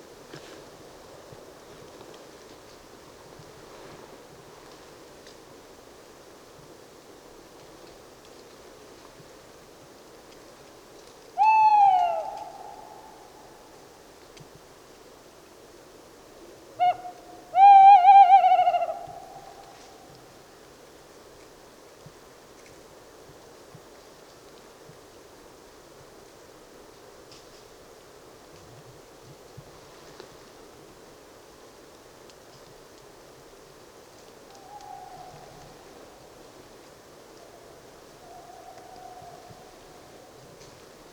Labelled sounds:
Tawny Owl (Strix aluco)
- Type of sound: song